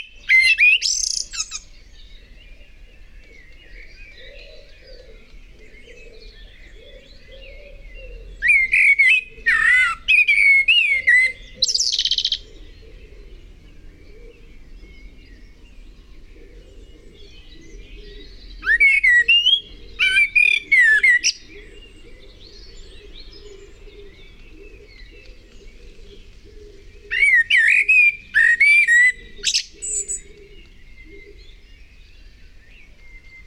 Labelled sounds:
Common Blackbird (Turdus merula)
- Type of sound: song